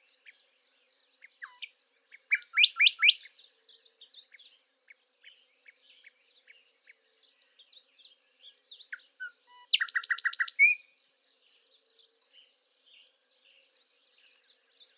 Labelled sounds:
Sinaloa Wren (Thryophilus sinaloa)
- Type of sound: song